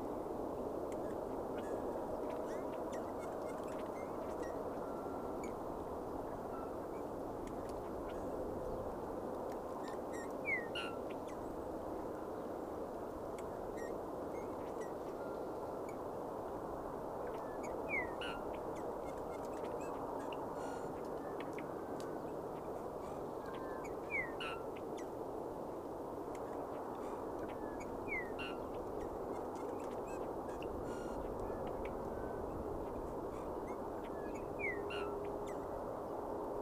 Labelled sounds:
Eurasian Bullfinch (Pyrrhula pyrrhula)
- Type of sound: song